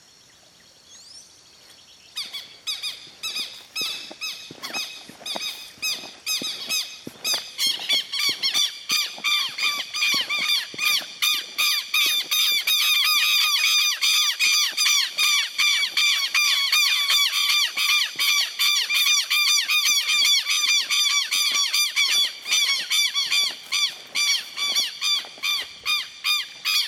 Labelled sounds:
Southern Lapwing (Vanellus chilensis)
- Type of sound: song
- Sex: male
- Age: adult
- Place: Foz do rio Sucupira, Porto Franco, Maranhão, Brazil
- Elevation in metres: 140
- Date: 2022-12-06 6:32
- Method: in the hand